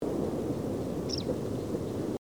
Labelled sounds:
Tawny Pipit (Anthus campestris)
- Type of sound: call
- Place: Khawr Dhurf, Oman
- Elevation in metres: 0
- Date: 2018-11-13 11:00